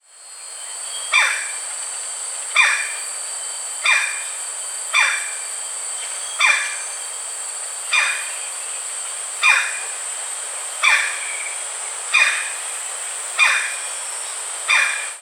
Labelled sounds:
White-bellied Woodpecker (Dryocopus javensis)
- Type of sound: call
- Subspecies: javensis
- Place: Panti Bird Sanctuary, Johor, Malaysia
- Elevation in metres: 10
- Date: 2017-06-29 10:30